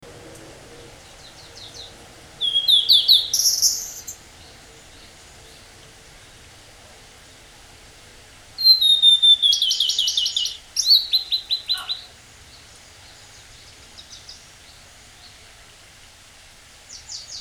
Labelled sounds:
Blue-and-white Flycatcher (Cyanoptila cyanomelana)
- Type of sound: song
- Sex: male
- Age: adult
- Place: Seoul, Seoul, South Korea
- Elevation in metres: 130
- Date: 2019-05-10 13:00
- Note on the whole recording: High pass filter (1kHz) with mild noise reduction to reduce wind noise. One male was singing on a high branch. Other sounds were a song of Marsh tit, and begging call of Eastern Great Tit (Parus minor) nestlings from a cavity